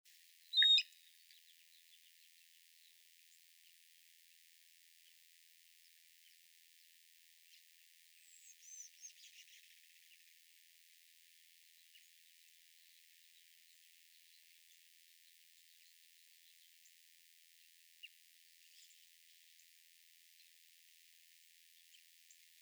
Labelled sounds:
Northern Beardless Tyrannulet (Camptostoma imberbe)
- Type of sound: call
- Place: San Bernardino National Wildlife Refuge, Cochise County, Arizona, United States
- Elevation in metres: 1100
- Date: 2010-03-05 08:26